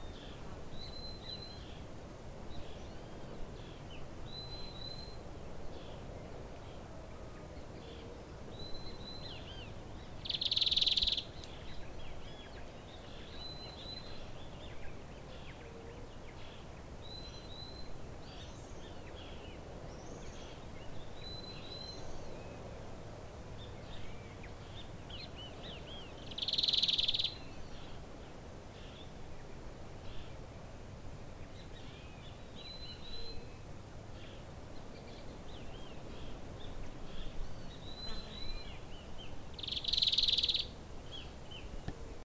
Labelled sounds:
Lesson's Seedeater (Sporophila bouvronides)
- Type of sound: song